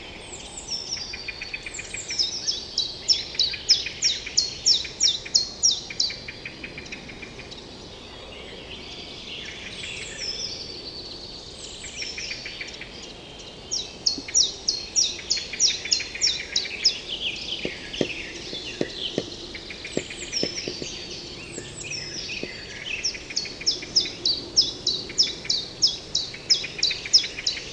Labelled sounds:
Common Chiffchaff (Phylloscopus collybita)